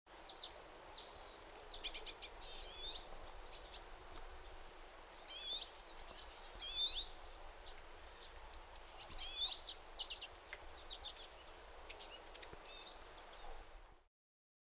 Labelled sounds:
Common Redpoll (Acanthis flammea)
- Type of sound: call, flight call
- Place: Gmina Lipowiec Kościelny, mławski, mazowieckie, Poland
- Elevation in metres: 140
- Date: 2017-01-28 11:00